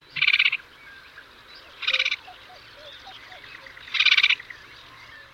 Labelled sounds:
Sedge Warbler (Acrocephalus schoenobaenus)
- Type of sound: alarm call
- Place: Biebrza Marshes, Dluga Luka, Poland
- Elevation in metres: 100
- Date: 2011-05-26 07:00